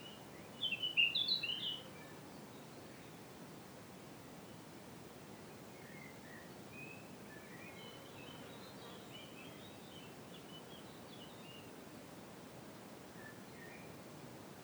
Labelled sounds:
Eurasian Blackcap (Sylvia atricapilla)